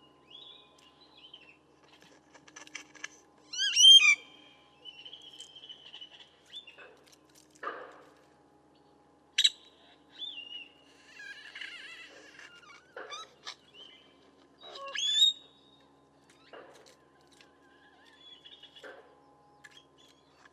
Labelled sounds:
Great-tailed Grackle (Quiscalus mexicanus)